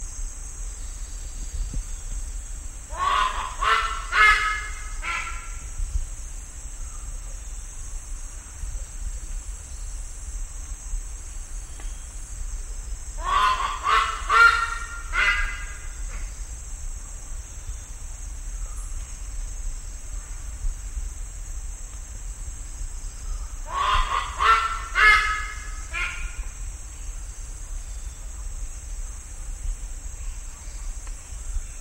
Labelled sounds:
Black-billed Brushturkey (Talegalla fuscirostris)
- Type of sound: song
- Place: Mile 38, Freeport, Mimika, Papua, Indonesia
- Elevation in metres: 130
- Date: 1997-01-26 08:04